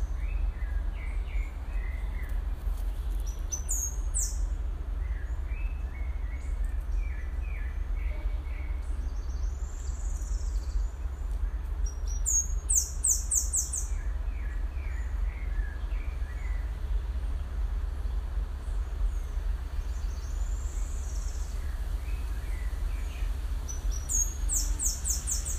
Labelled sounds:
Saffron-billed Sparrow (Arremon flavirostris)
- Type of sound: song